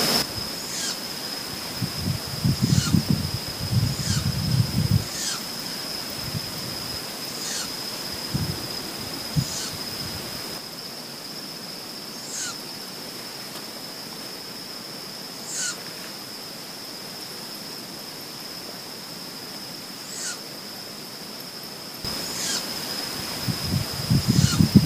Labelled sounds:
Omani Owl (Strix butleri)
- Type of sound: call